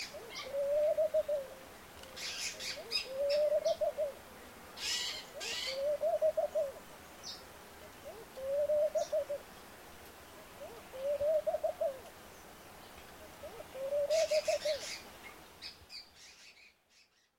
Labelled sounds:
Laughing Dove (Spilopelia senegalensis)
- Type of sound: song
- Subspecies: senegalensis
- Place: Orodara, Hauts-Bassins Region, Burkina Faso
- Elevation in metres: 500
- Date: 2017-10-22 14:00